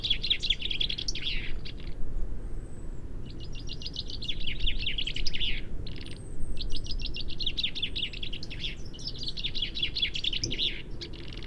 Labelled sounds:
Common Chaffinch (Fringilla coelebs)
- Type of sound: call, song
- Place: Ryedale District (near Helperthorpe), North Yorkshire, England, United Kingdom
- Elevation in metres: 80
- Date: 2018-02-11 08:02